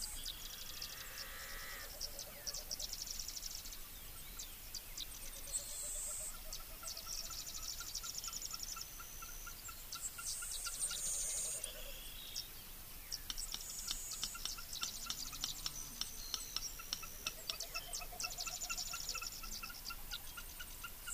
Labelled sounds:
Yellow Rail (Coturnicops noveboracensis)
- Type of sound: song